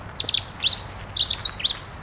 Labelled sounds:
Cetti's Warbler (Cettia cetti)
- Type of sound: song
- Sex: male
- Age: adult
- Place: Arrondissement de la Rochelle (near Le Bois-Plage-en-Ré), Charente-Maritime, Nouvelle-Aquitaine, France
- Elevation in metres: 0
- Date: 2022-02-22 14:02